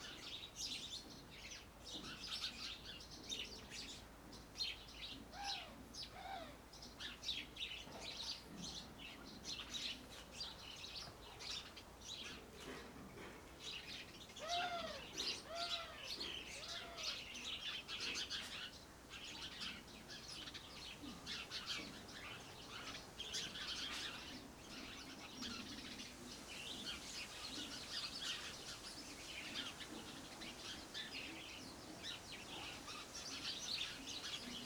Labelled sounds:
House Sparrow (Passer domesticus)
- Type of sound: call